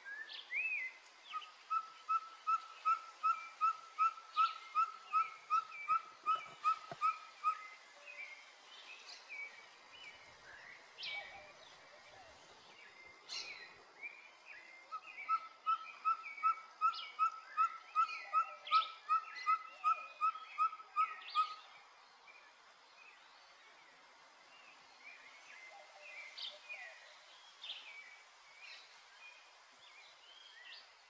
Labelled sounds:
Ferruginous Pygmy Owl (Glaucidium brasilianum)
- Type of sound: song